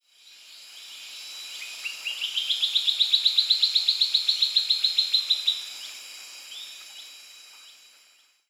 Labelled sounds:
Malaysian Hawk-Cuckoo (Hierococcyx fugax)
- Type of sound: song
- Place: Kubah National Park, near Kuching, Sarawak, Malaysia
- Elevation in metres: 500
- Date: 2018-06-26 13:14